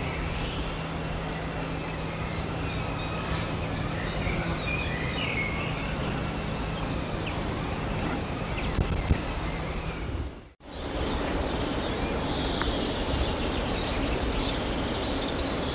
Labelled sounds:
Common Firecrest (Regulus ignicapilla)